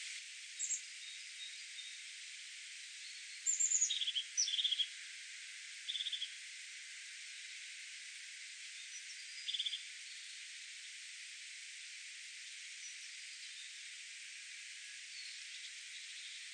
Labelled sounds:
European Crested Tit (Lophophanes cristatus)
- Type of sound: call
- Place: Siebentischwald, Augsburg, Bavarian Swabia, Bavaria(katta 1), Germany
- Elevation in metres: 500
- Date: 2016-02-14 11:00